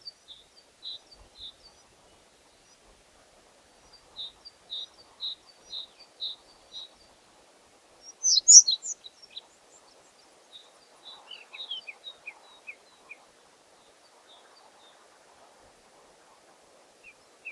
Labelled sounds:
Semicollared Flycatcher (Ficedula semitorquata)